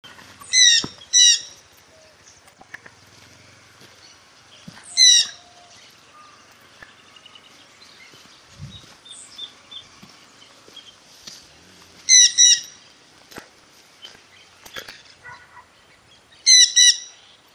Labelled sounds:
Golden-capped Parakeet (Aratinga auricapillus)
- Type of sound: song
- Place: Reserva do Setor Sítio de Recreio Caraíbas-Goiânia, Goiás, Brazil
- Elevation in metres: 750
- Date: 2018-01-27 17:00